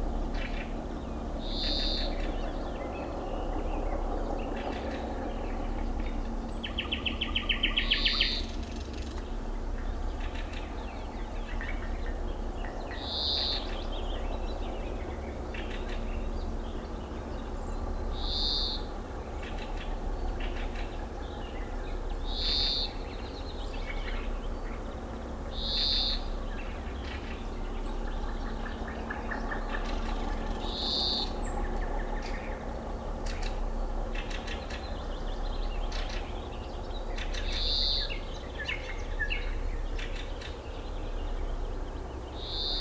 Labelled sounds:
European Greenfinch (Chloris chloris)